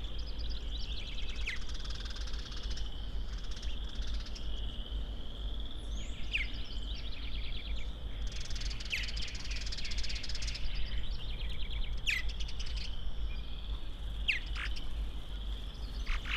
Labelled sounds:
Purple Martin (Progne subis)